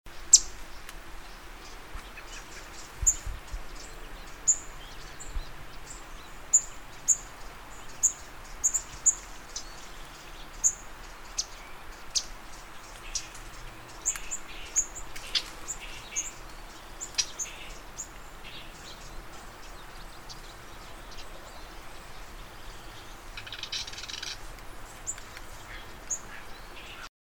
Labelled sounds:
American Yellow Warbler (Setophaga aestiva)
- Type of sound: flight calls and contact calls
- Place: Swan Lake, Victoria, Vancouver Island, BC, Canada
- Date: 2012-08-19 07:32